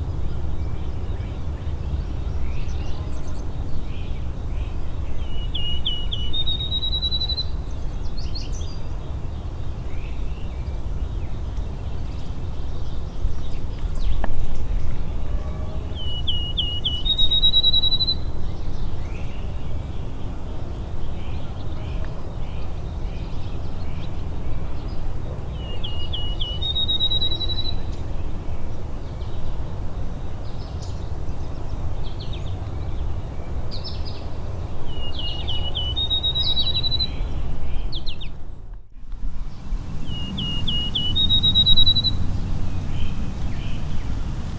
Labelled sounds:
Field Sparrow (Spizella pusilla)
- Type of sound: song